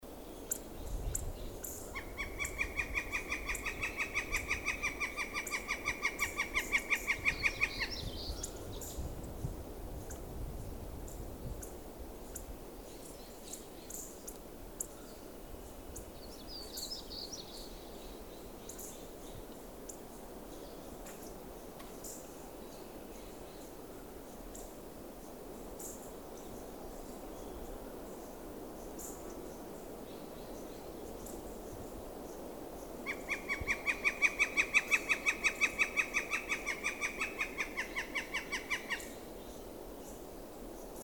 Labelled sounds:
Northern Flicker (Colaptes auratus)
- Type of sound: song
- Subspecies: martirensis
- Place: Observatorio area, Sierra San Pedro Martir, Baja California, Mexico
- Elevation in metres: 2400
- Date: 2006-05-09